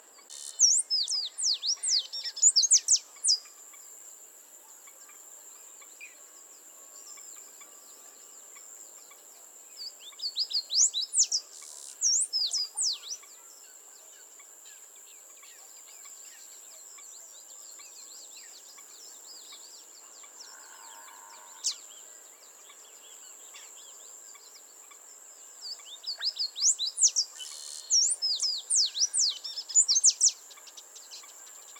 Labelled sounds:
Ruddy-breasted Seedeater (Sporophila minuta)
- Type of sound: song
- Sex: male
- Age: adult
- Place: Barra De Navidad, Santa María Colotepec, Oaxaca, Mexico
- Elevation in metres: 0
- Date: 2022-08-09 18:41